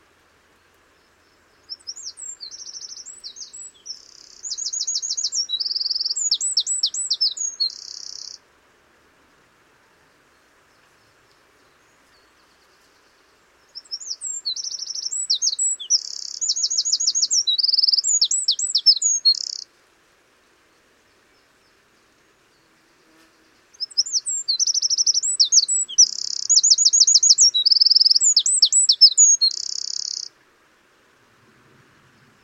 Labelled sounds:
Eurasian Wren (Troglodytes troglodytes)
- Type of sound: song
- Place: Le Sappey, France
- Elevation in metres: 1000
- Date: 2010-04-29 18:30